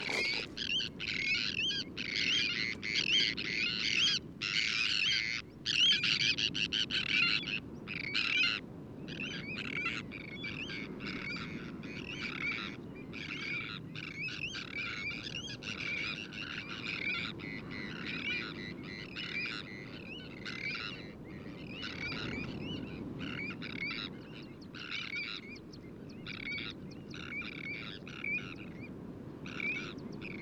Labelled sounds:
Sandwich Tern (Thalasseus sandvicensis)
- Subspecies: sandvicensis